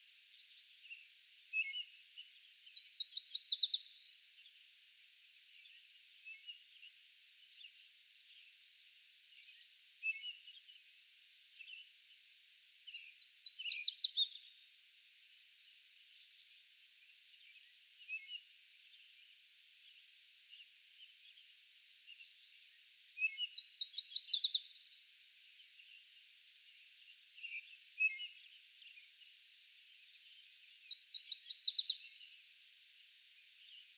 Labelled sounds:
American Yellow Warbler (Setophaga aestiva)
- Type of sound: dawn song